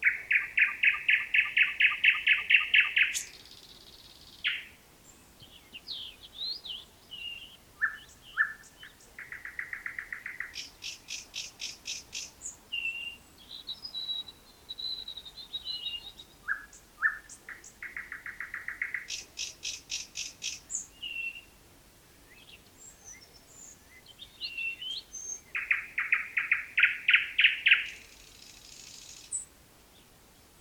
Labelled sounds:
Thrush Nightingale (Luscinia luscinia)
- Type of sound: song